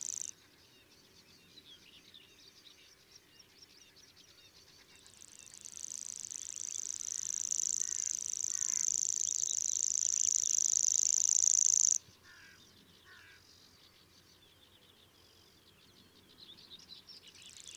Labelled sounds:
Common Grasshopper Warbler (Locustella naevia)
- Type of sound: song